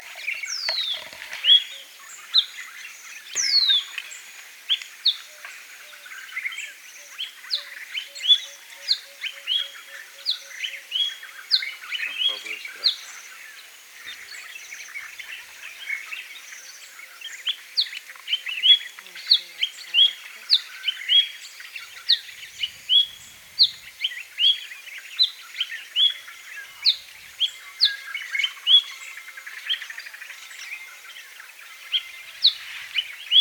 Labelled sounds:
Slender-billed Greenbul (Stelgidillas gracilirostris)
- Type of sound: call, song
- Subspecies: gracilirostris
- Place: Oke-Eri/Ogbogbo, Ijebu ode, Ogun State, Nigeria
- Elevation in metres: 120
- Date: 2018-01-29 08:30
- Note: two typical tseeu-calls in the beginning, followed by apparently unusual three-note song given by this bird for a long period